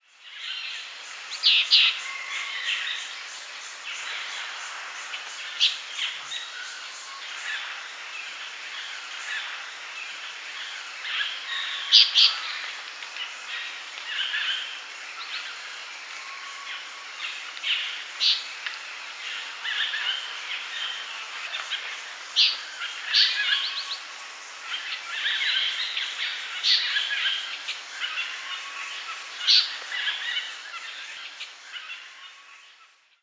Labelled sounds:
Nepal Fulvetta (Alcippe nipalensis)
- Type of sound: call
- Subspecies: nipalensis
- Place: Kalsee Eco-Lodge, Annapurna, Pokhara, Nepal
- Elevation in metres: 1900
- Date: 2023-10-29 07:55